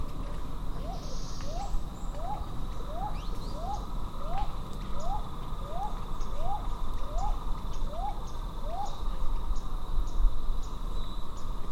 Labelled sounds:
Little Cuckoo-Dove (Macropygia ruficeps)
- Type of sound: song
- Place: Bedugul, Bali, Indonesia
- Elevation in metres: 1100
- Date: 2014-08-08 15:04